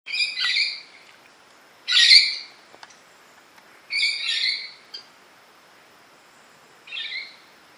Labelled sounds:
Pileated Parrot (Pionopsitta pileata)
- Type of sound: flight call, song
- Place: Trilha dos Tucanos, Tapirai, São Paulo, Brazil
- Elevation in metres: 750
- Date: 2018-09-08 10:20